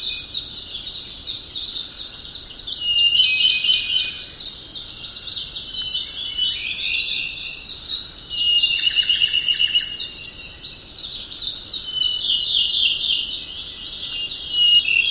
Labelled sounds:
Ryukyu Robin (Larvivora komadori)